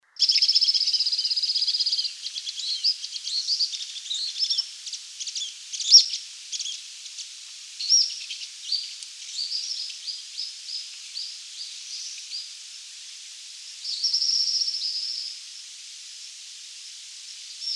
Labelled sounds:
Grey Elaenia (Myiopagis caniceps)
- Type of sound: song
- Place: Acambuco, Tartagal, Salta, Argentina
- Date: 2005-03-23